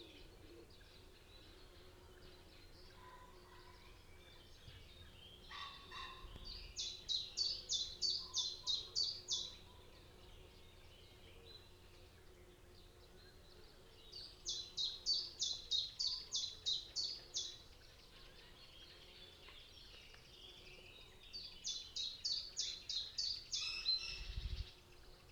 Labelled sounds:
Common Chiffchaff (Phylloscopus collybita)
- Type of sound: song